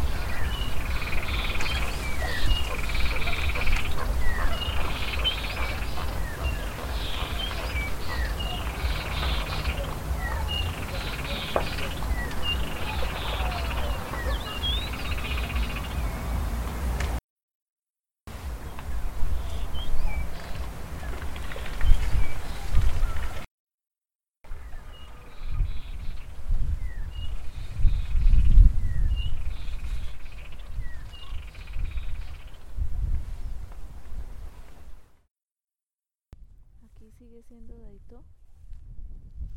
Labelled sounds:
Apolinar's Wren (Cistothorus apolinari)
- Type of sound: song